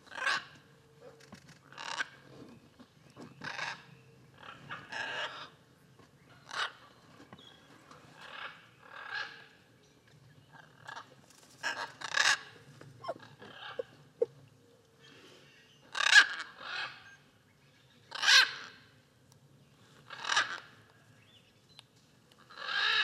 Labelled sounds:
Military Macaw (Ara militaris)
- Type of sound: call